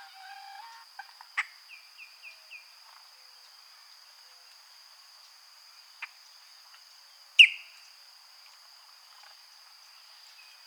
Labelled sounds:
Cuban Blackbird (Ptiloxena atroviolacea)
- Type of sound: call